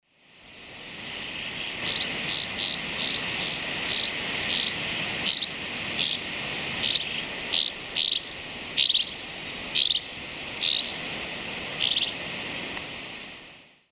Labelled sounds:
Southern Rough-winged Swallow (Stelgidopteryx ruficollis)
- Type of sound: flight call
- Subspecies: ruficollis
- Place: Napo: Cascada San Rafael ('Coca Falls'), Ecuador
- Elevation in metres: 1300
- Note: Moore et al. 2013: Bird Sounds of Ecuador DVD Single bird. Edited